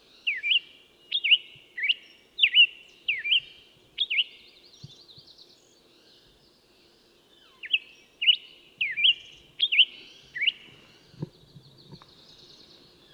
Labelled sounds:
Hepatic Tanager (Piranga hepatica)
- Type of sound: song